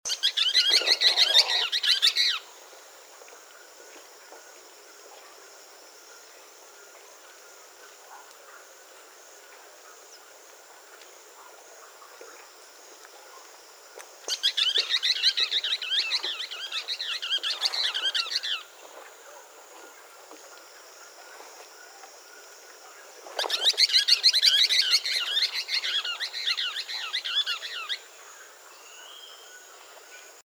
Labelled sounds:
Lesser Kiskadee (Philohydor lictor)
- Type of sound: duet
- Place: Sacha Lodge, Sucumbios, Ecuador
- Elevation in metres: 250
- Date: 2009-02-21 11:00
- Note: This was a pair responding strongly to playback by engaging in a 'butterfly flight display' with exaggerated wingbeats and crests flared. I have edited out the playback from the recording without removing any of their response. This was over the Arumaceae-dominated marsh along the edge of Pilchecocha at the lodge. Playback was of 'typical' vocalizations. I later heard them giving this duet naturally without any obvious stimulus